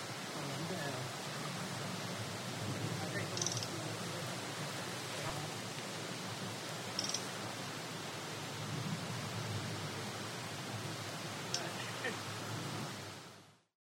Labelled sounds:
Red-breasted Flycatcher (Ficedula parva)
- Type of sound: call